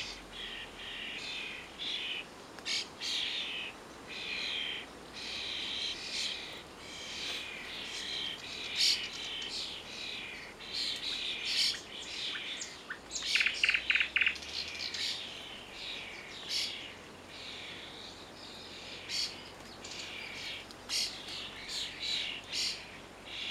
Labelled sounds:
Common Starling (Sturnus vulgaris)
- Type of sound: call